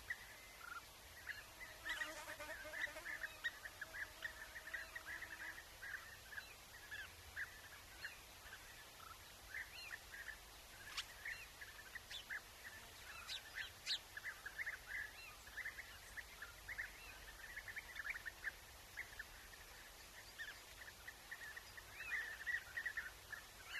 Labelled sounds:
European Bee-eater (Merops apiaster)